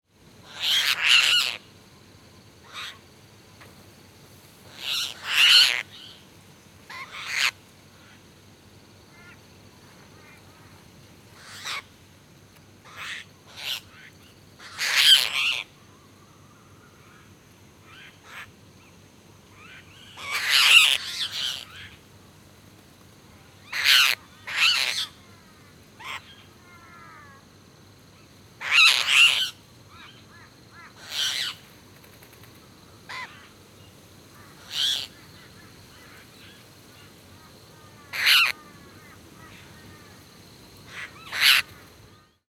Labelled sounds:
Apostlebird (Struthidea cinerea)
- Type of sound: call
- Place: Georgetown, Etheridge Shire, Queensland, Australia
- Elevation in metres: 260
- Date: 2022-02-01 09:00